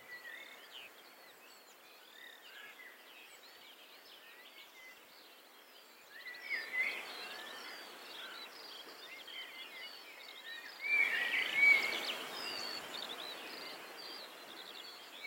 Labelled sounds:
Eurasian Skylark (Alauda arvensis)
- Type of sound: song